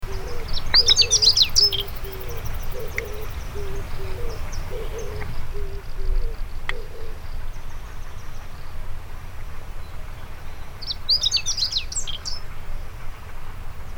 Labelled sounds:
Chestnut-eared Bunting (Emberiza fucata)
- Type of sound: song
- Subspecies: fucata
- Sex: male
- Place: Honghe National Nature Reserve, Heilongjiang, China
- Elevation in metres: 50
- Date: 2012-07-01 04:40
- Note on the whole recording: Singing from small bush in marshland